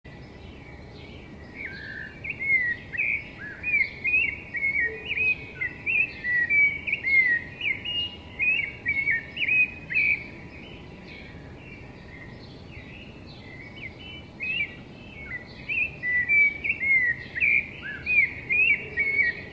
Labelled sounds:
Rufous-bellied Thrush (Turdus rufiventris)
- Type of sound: song
- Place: Porto Alegre, RS, Brazil
- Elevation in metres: 15
- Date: 2013-09-11 06:30
- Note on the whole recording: Breeding season